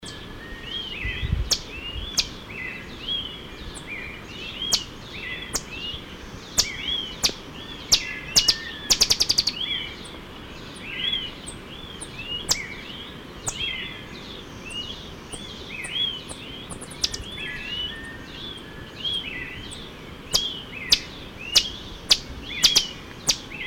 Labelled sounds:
Common Bush Tanager (Chlorospingus flavopectus)
- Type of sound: song
- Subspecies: phaeocephalus
- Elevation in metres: 2100
- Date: 1991-12-18 06:05